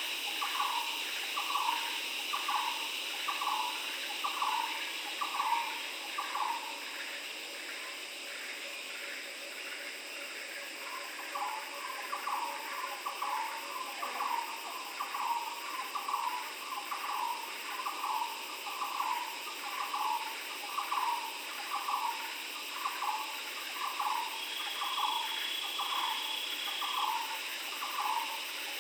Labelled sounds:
Black-browed Barbet (Psilopogon oorti)
- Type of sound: song